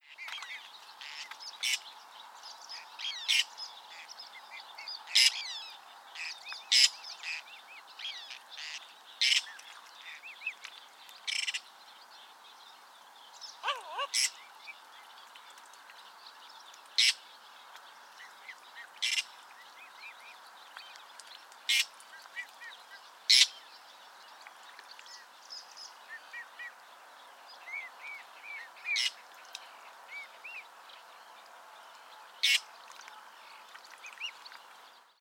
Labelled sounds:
Whiskered Tern (Chlidonias hybrida)
- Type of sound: flight call
- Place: Landkreis Vorpommern-Greifswald (near Murchin), Mecklenburg-Vorpommern, Germany
- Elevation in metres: 0
- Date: 2020-07-18 07:30